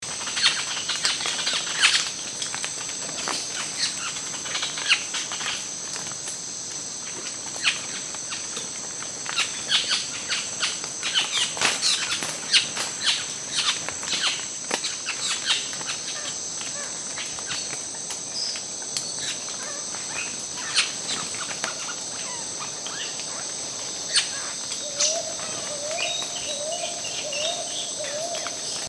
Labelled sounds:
Metallic Starling (Aplonis metallica)
- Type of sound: call
- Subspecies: inornata
- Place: Biak, Papua Barat (West Papua), Indonesia
- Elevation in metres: 120
- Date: 2013-07-15 08:18